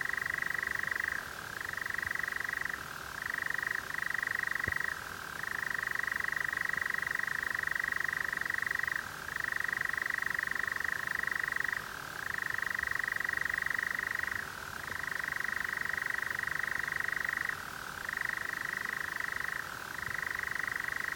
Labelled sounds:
European Nightjar (Caprimulgus europaeus)
- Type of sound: song